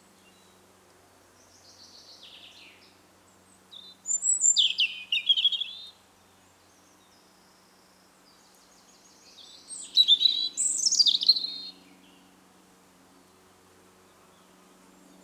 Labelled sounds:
European Robin (Erithacus rubecula)
- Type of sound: song